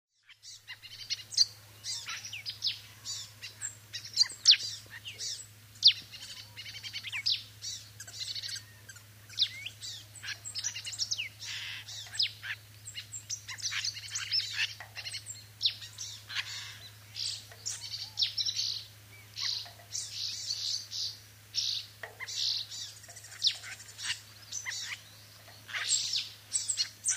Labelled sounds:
White-vented Euphonia (Euphonia minuta)